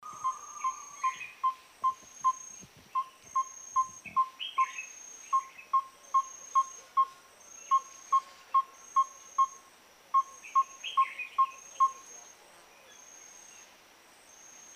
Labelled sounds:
Yellow-rumped Tinkerbird (Pogoniulus bilineatus)
- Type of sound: call
- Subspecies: leucolaimus
- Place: Lagoon Ressort, Busoke Peninsula, East Mengo District, Uganda
- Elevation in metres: 1135
- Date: 2010-06-17 16:11